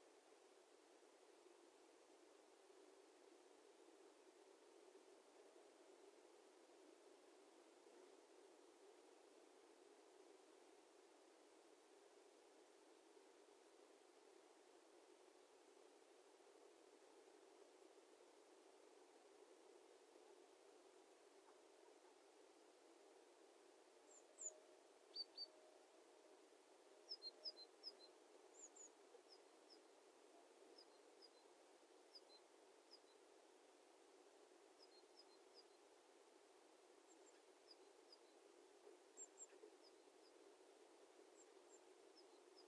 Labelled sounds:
Common Blackbird (Turdus merula)
- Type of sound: call